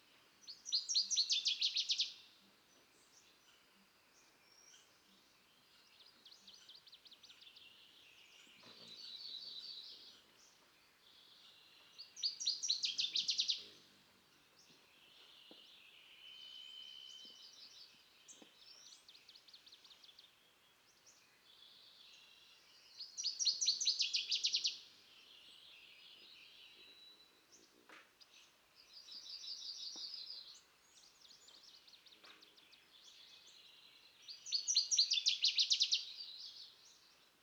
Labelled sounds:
Northern Waterthrush (Parkesia noveboracensis)
- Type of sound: song
- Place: John Prince Research Forest, Canada
- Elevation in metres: 750
- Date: 2022-05-24 06:00